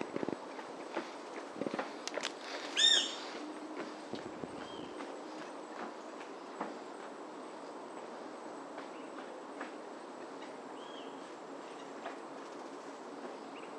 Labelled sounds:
Banded Woodpecker (Chrysophlegma miniaceum)
- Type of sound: call